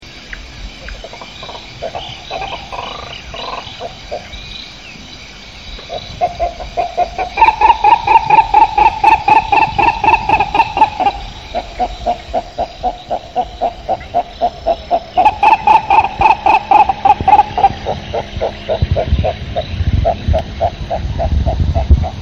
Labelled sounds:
Green Ibis (Mesembrinibis cayennensis)
- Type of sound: call
- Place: Near Trinidad, along the road to Santa Cruz, Beni, Bolivia
- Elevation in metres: 125
- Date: 1997-02-20 18:55
- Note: A single bird perched high on a dead tree. At dusk